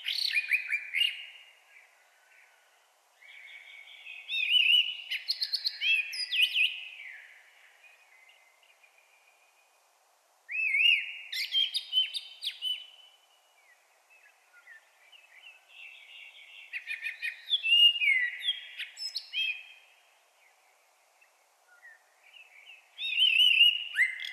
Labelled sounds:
Chinese Blackbird (Turdus mandarinus)